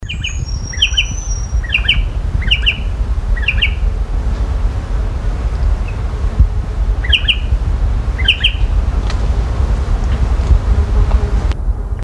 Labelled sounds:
Striated Pardalote (Pardalotus striatus)
- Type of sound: call
- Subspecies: substriatus
- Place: Collie Burn, Shire of Collie, Western Australia, Australia
- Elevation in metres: 200
- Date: 1997-09-20 09:30